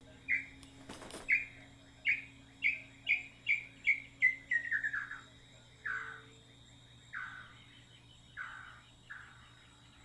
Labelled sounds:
Small-billed Tinamou (Crypturellus parvirostris)
- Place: Potengi, Ceará, Brazil
- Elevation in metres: 550
- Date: 2021-01-11 18:30